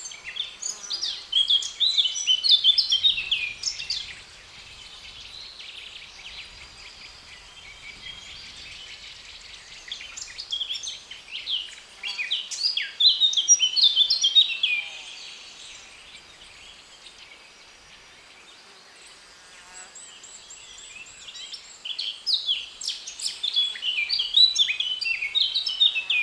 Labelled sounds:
Eurasian Blackcap (Sylvia atricapilla)
- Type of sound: song